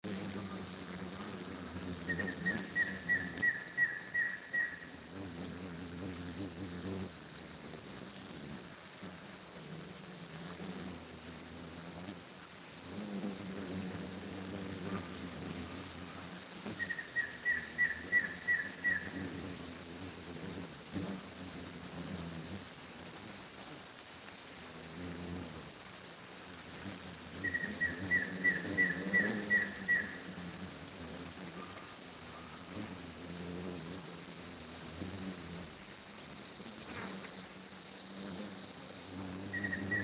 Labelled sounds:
Goeldi's Antbird (Percnostola goeldii)
- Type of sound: song
- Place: Inambari (near Los Hormigas), Tambopata, Madre de Dios, Peru
- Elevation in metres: 260
- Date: 2019-07-01 13:30